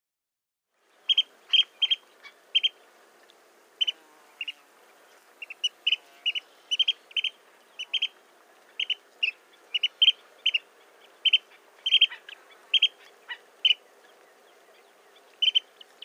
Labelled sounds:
Black-necked Stilt (Himantopus mexicanus)
- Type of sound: call
- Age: juvenile
- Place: Biolab Road, Canaveral National Seashore, Brevard County, Florida, United States
- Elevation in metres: 0
- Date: 2013-07-20 08:43
- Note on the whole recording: high-pitched peeps from full-grown juveniles with some adult calls